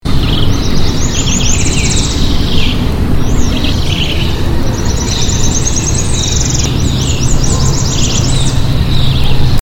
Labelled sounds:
Tropical Parula (Setophaga pitiayumi)
- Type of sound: song
- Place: Parque Municipal Nove de Julho, São Paulo, SP, Brazil
- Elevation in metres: 760
- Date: 2009-11-01 07:40